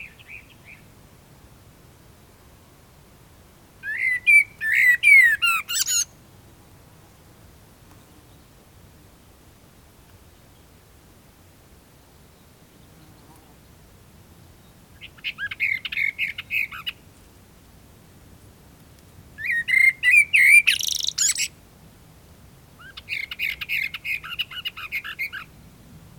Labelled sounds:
Common Blackbird (Turdus merula)
- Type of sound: song